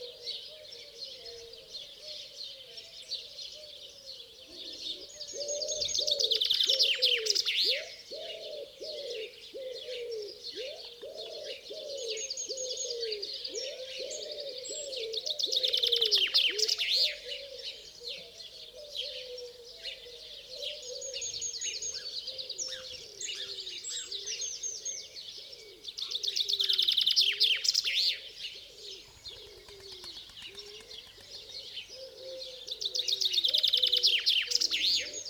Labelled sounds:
Common Chaffinch (Fringilla coelebs)
- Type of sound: song